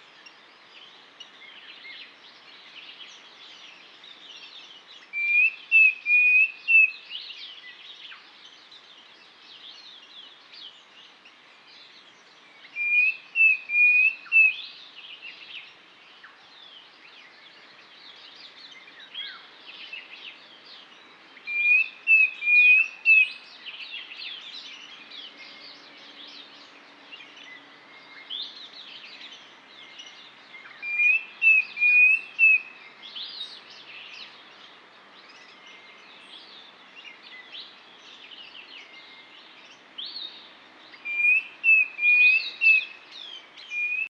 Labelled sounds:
Klaas's Cuckoo (Chrysococcyx klaas)
- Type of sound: song